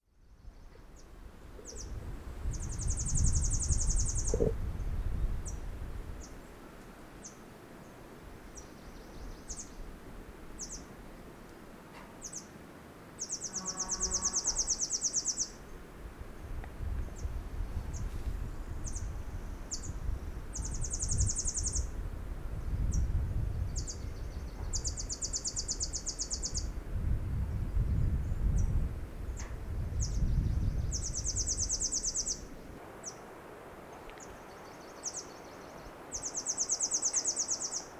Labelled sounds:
Sichuan Leaf Warbler (Phylloscopus forresti)
- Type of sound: song
- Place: northeast of Balangshan Pass, c3800m, Sichuan, China
- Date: 2015-05-27 16:30
- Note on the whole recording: Singing strongly by roadside